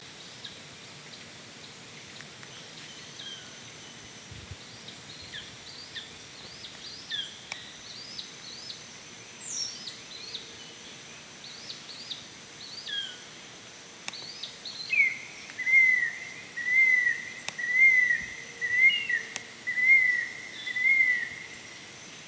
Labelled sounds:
Grey Hawk (Buteo plagiatus)
- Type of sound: call, long call
- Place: Playa de Oro Road, Colima 0 -, Mexico
- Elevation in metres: 160
- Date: 2002-03-28 06:30